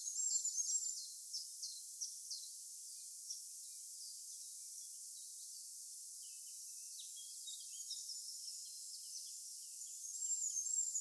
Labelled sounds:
Goldcrest (Regulus regulus)
- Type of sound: song